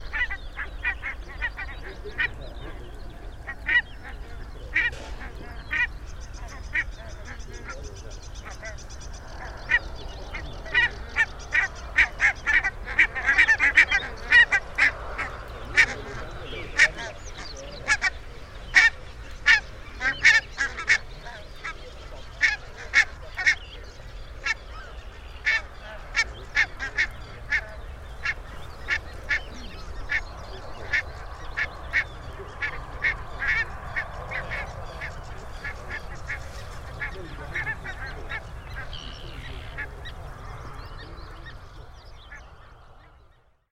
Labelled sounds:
Barnacle Goose (Branta leucopsis)
- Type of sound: flight call
- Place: Jönköping, Jönköpings län, Sweden
- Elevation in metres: 150
- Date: 2021-05-08 09:00